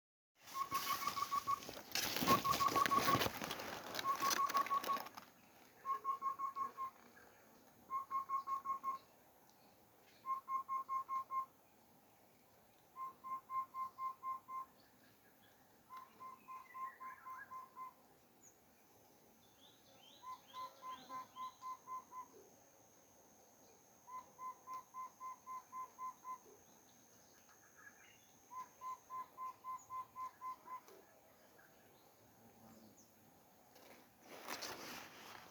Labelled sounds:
White-spotted Flufftail (Sarothrura pulchra)
- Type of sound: call
- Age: adult
- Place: Bulembe, Missenyi, Kagera Region, Tanzania
- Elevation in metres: 1100
- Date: 2021-01-23 11:30
- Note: just a glimpse in thicket bush